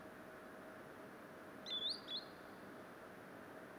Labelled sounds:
Green Sandpiper (Tringa ochropus)
- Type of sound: nocturnal flight call
- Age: adult
- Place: Hel, Powiat pucki, Pomorskie, Poland
- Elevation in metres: 0
- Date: 2023-04-18 04:00